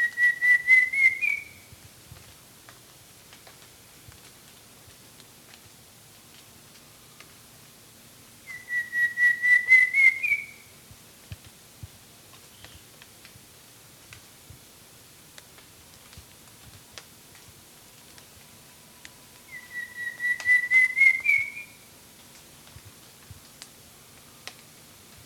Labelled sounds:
Speckle-breasted Antpitta (Cryptopezus nattereri)
- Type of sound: song